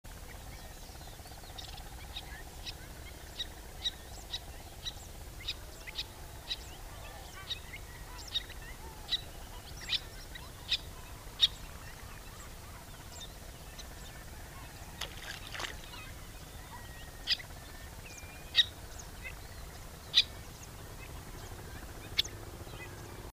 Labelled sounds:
Little Tern (Sternula albifrons)
- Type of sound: flight call
- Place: salinas de bonanza, sanlúcar de barrameda, cádiz, andalucía, Spain
- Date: 2016-06-18